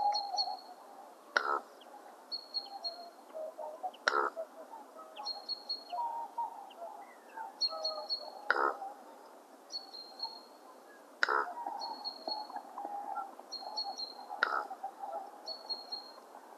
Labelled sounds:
Northern Raven (Corvus corax)
- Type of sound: call